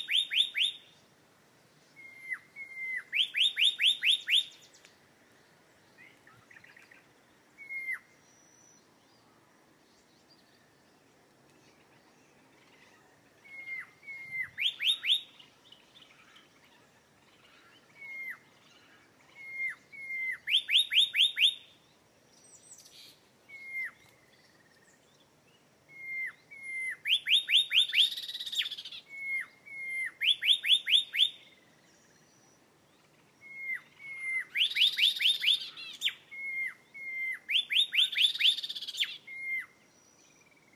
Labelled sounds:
Grey-capped Warbler (Eminia lepida)
- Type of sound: song